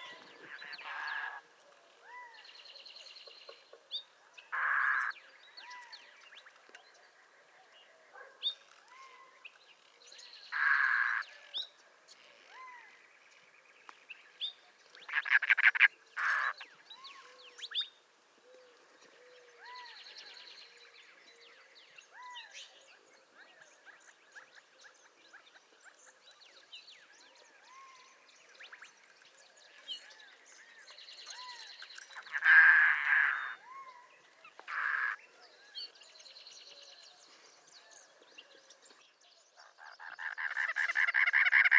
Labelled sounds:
Cactus Wren (Campylorhynchus brunneicapillus)